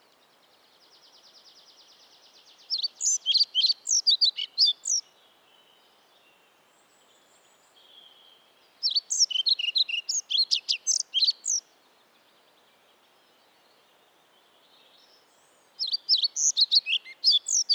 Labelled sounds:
European Pied Flycatcher (Ficedula hypoleuca)
- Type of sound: song